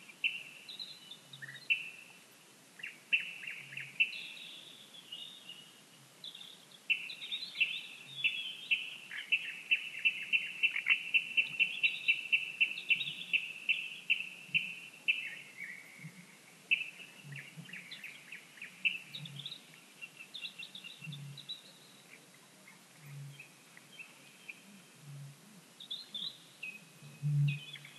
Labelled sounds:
Water Rail (Rallus aquaticus)
- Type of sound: song